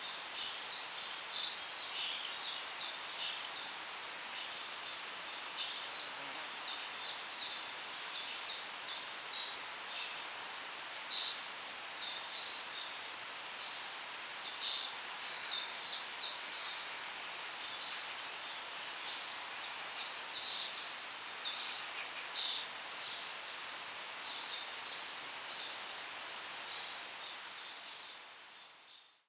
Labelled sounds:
Common Starling (Sturnus vulgaris)
- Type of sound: begging call